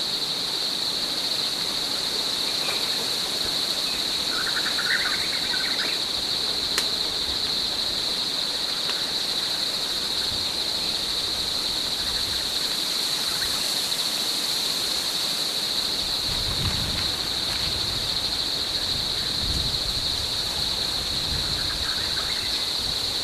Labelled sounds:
Tanzanian Illadopsis (Illadopsis distans)